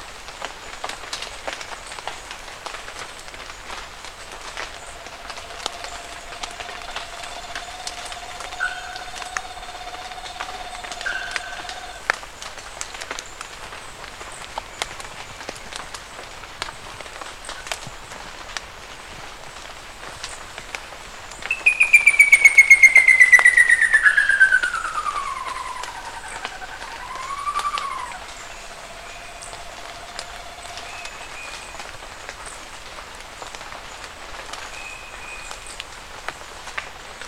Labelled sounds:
Slaty Bristlefront (Merulaxis ater)